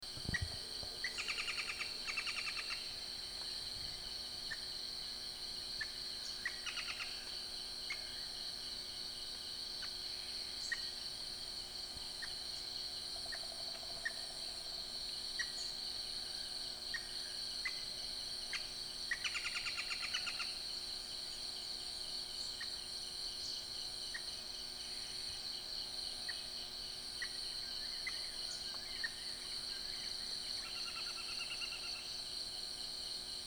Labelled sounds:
Common Flameback (Dinopium javanense)
- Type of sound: song
- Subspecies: intermedium
- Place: Sangkrous Preychheu Community Forest, Cambodia
- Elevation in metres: 60
- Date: 2010-11-14 07:30